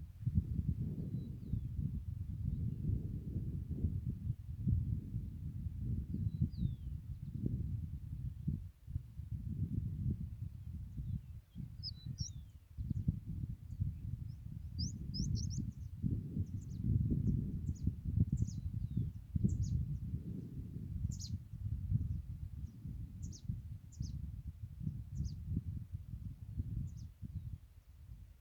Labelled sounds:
Horned Lark (Eremophila alpestris)